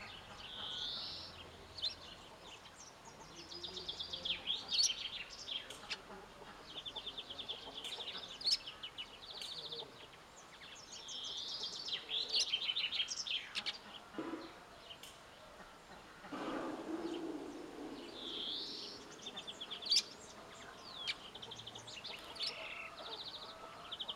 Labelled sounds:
Common Chaffinch (Fringilla coelebs)